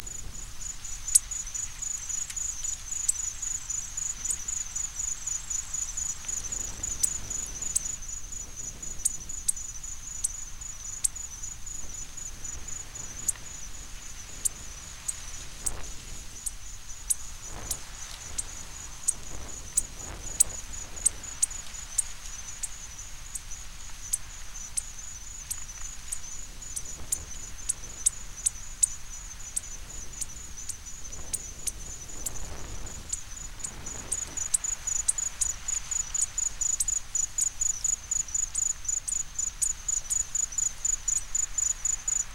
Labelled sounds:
Cinereous Warbling Finch (Microspingus cinereus)
- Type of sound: call
- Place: Serra da Canastra, Minas Gerais, Brazil
- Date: 2004-08-01 16:00
- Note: ID certainty 100%. (Archiv. tape 329 side A track 13 seq. B)